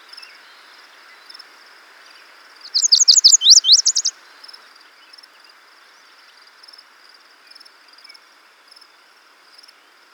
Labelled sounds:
Lazuli Bunting (Passerina amoena)
- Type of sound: song